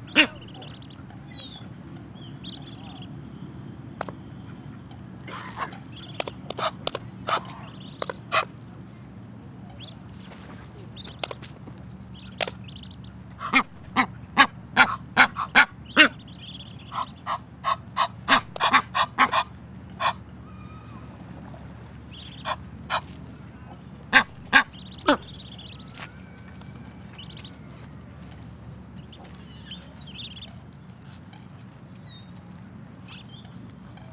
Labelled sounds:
Egyptian Goose (Alopochen aegyptiaca)
- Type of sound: call